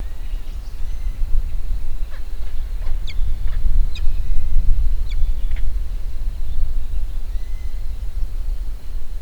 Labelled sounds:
Peregrine Falcon (Falco peregrinus)
- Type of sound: call
- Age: adult
- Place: Northeast Montagne des Français, Madagascar
- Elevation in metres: 140
- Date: 2021-06-21 11:58